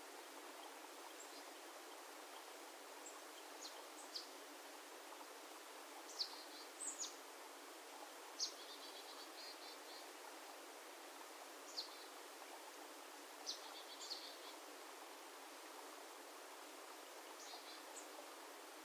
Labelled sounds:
Marsh Tit (Poecile palustris)
- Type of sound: call